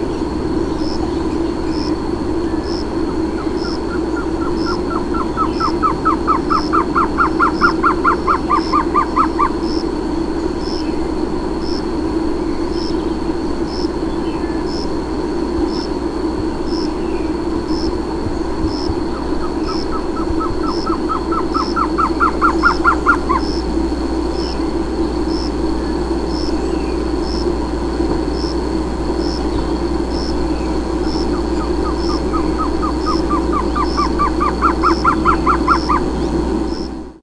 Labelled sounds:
Blue-crowned Trogon (Trogon curucui)
- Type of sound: song